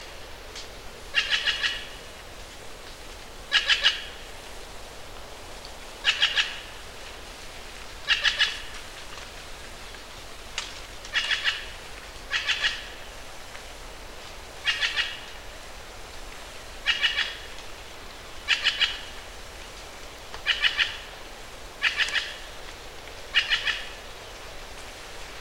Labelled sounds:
Tufted Jay (Cyanocorax dickeyi)
- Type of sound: call
- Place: Barranca Rancho Liebre, Sinaloa, Mexico
- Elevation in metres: 1900
- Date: 2002-04-03 12:00
- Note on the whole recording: ID certainty 100%. (Archiv. tape 146 side A track 9 seq. A)